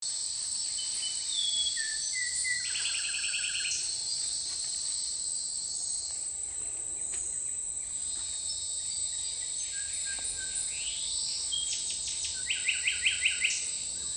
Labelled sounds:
Banded Wren (Thryophilus pleurostictus)
- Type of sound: song
- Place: Parque Deininger, La Libertad, El Salvador
- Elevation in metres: 130
- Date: 2014-07-21 8:46
- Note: Bird was seen carrying material to build a nest. Unknown cicada sound in background